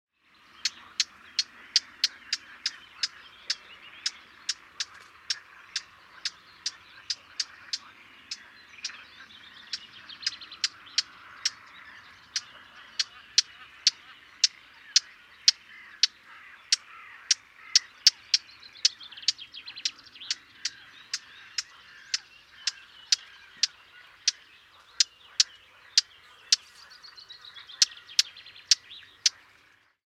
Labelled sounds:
Lesser Whitethroat (Curruca curruca)
- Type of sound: call
- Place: Villars-les-Dombes, Ain, Rhône-Alpes, France
- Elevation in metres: 280
- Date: 2011-05-21